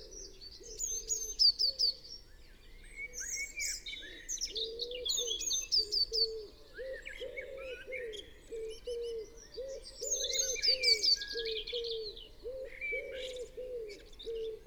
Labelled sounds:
Eurasian Blue Tit (Cyanistes caeruleus)
- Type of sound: call